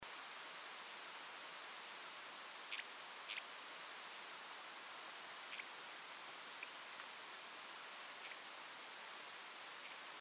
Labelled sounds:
Arabian Lark (Eremalauda eremodites)
- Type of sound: call
- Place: Hegra, AlUla, Al Madinah Province, Saudi Arabia
- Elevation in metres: 950
- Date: 2021-12-12 08:03